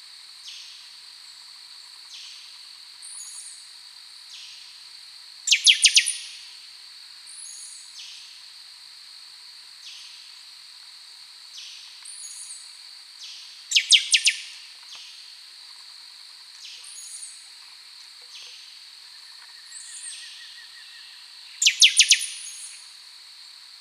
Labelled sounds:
Buffy-fronted Seedeater (Sporophila frontalis)
- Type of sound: song